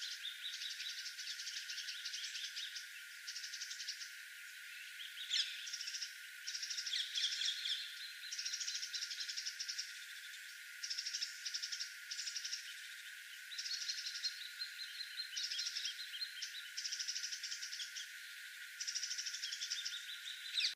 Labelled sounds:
Cetti's Warbler (Cettia cetti)